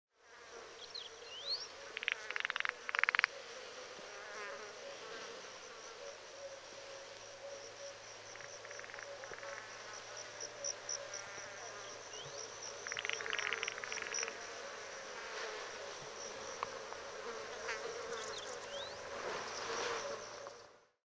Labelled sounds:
Flappet Lark (Mirafra rufocinnamomea)
- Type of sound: wingnoise
- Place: Minyanya plain woodland edge, North-western province, Zambia
- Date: 2019-09-25 18:30